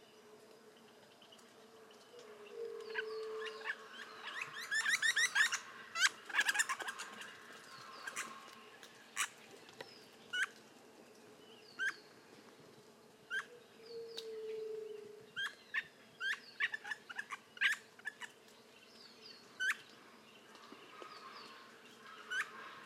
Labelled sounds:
Nutting's Flycatcher (Myiarchus nuttingi)
- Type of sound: call